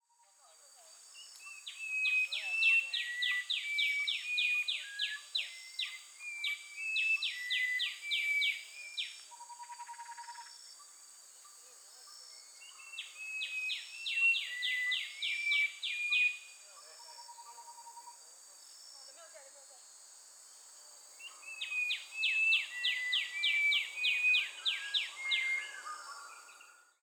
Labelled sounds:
Sooty-capped Babbler (Malacopteron affine)
- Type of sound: duet, song
- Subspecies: affine
- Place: Mersing (near Kahang), Johor, Malaysia
- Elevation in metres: 260
- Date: 2022-07-31 09:30